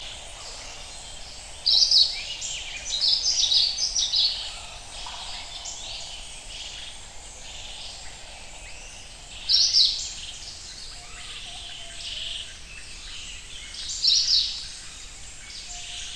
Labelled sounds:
Lesser Greenlet (Pachysylvia decurtata)
- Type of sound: song
- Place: Bonampak, Chiapas, Mexico
- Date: 2003-04-09 09:00
- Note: ID certainty 100%. (Archiv. tape 163 side A track 12 seq. A)